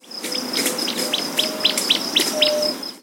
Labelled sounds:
Grey-backed Camaroptera (Camaroptera brevicaudata)
- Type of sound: call
- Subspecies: brevicaudata
- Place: Legon Waterworks, Accra, Ghana
- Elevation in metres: 70
- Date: 2021-11-24 07:50
- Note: Bird sound recorded with the intention of playing it back to attract a visual, but the bird did not respond in that way. Identifed as a camaroptera via the "Mysteries" forum